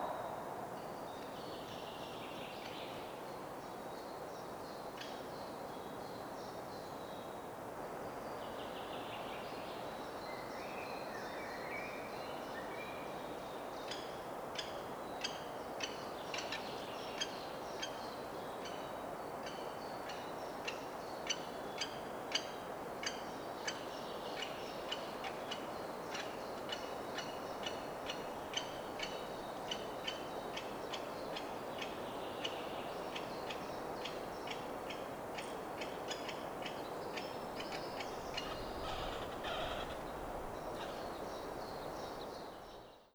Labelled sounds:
Great Spotted Woodpecker (Dendrocopos major)